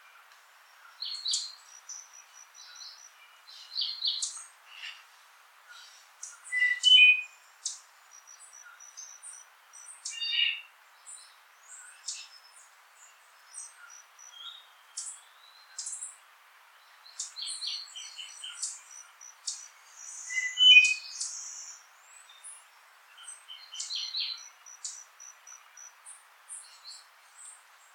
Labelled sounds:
Speckled Nightingale-Thrush (Catharus maculatus)
- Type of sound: song